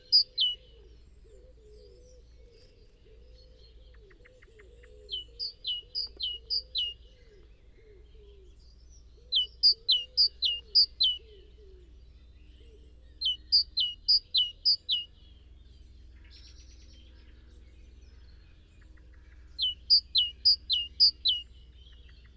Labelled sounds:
Great Tit (Parus major)
- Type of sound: call